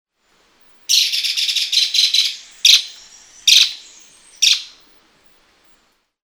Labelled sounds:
Streak-capped Treehunter (Thripadectes virgaticeps)
- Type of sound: call
- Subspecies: virgaticeps
- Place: Tandayapa Valley, Pichincha, Ecuador
- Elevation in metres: 1800
- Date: 2012-01-16 9:30